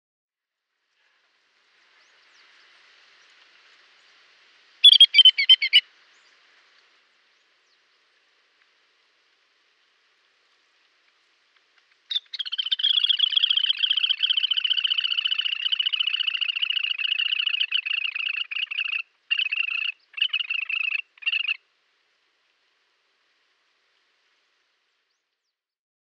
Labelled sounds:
Russet-crowned Crake (Rufirallus viridis)
- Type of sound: call, song
- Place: Colakreek, Para, Suriname
- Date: 2014-03-22 11:45